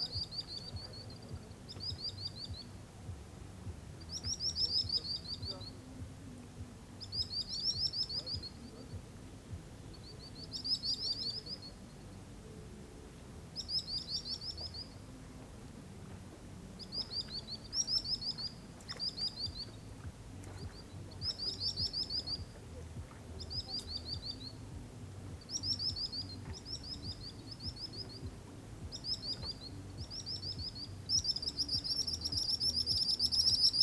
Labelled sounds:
Common Sandpiper (Actitis hypoleucos)
- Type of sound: call